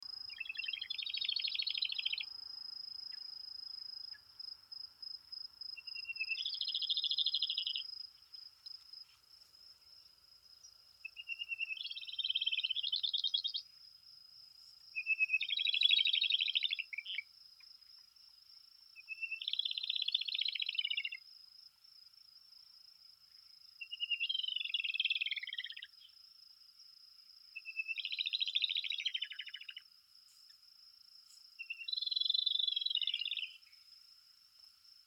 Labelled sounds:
Rufous-tailed Robin (Larvivora sibilans)
- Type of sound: duet, song
- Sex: male
- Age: adult
- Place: Cape Nanhui, China
- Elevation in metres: 0
- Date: 2021-05-09 05:39
- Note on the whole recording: 5 meters away